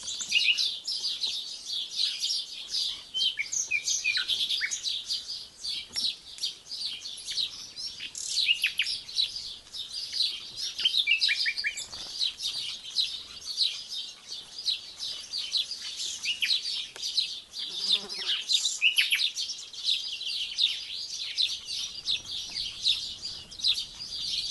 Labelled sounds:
House Sparrow (Passer domesticus)